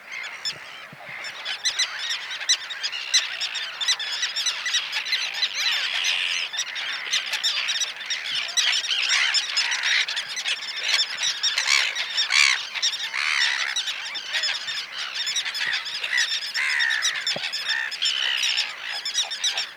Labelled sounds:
Common Tern (Sterna hirundo)